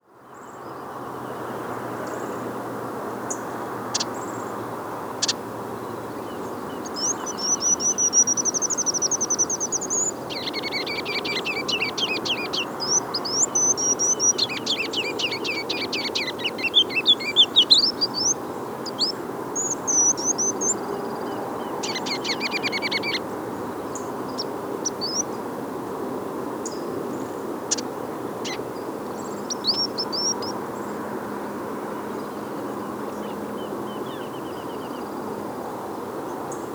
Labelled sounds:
Ruby-crowned Kinglet (Corthylio calendula)
- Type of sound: call, song
- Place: Los Penasquitos Canyon County Preserve (near San Diego), San Diego County, California, United States
- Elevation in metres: 50
- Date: 2024-03-23 07:23